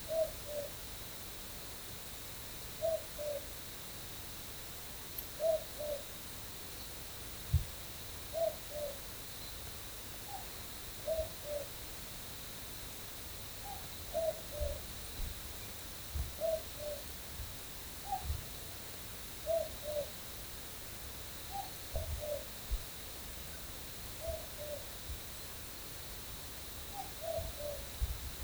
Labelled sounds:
Australian Boobook (Ninox boobook)
- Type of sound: duet
- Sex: female, male
- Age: adult
- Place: Staughton Vale, Greater Geelong City, Victoria, Australia
- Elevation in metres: 200
- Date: 2023-11-08 21:00
- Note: Recording modified in audacity, amplified, noise reduced, some jarring sounds (branches) deleted. Intervals between vocalisations may have been affected. Habitat dry eucalyptus woodland, farmland nearby